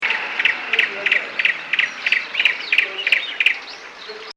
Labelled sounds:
Yellow-breasted Apalis (Apalis flavida)
- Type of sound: call
- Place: Gashora, Bugesera, Rwanda
- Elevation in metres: 1340
- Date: 2010-04-22 09:10